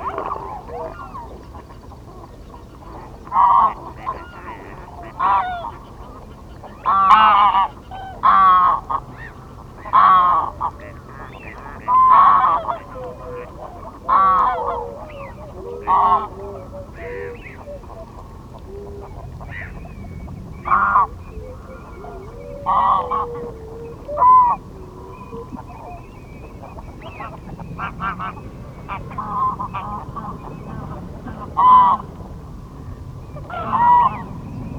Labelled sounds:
Tundra Swan (Cygnus columbianus)